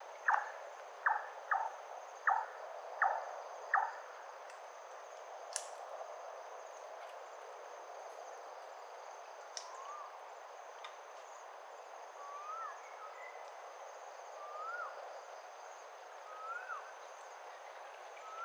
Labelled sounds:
Large-tailed Nightjar (Caprimulgus macrurus)
- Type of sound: song
- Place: Khanong Phra, Pak Chong District, Nakhon Ratchasima, Thailand
- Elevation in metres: 440
- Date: 2024-02-15 18:40